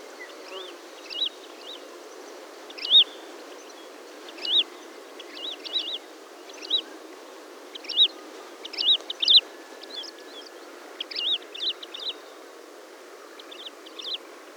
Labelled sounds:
Woodlark (Lullula arborea)
- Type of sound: flight call
- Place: Aghione, Haute-Corse, Corse, France
- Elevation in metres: 70
- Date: 2021-03-01 10:30